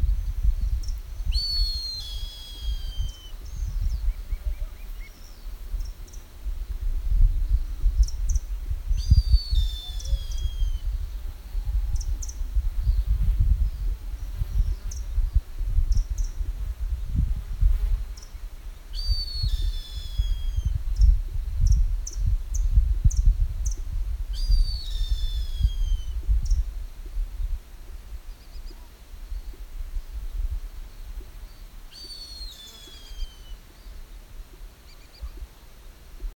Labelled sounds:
Madagascar Harrier-Hawk (Polyboroides radiatus)
- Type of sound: call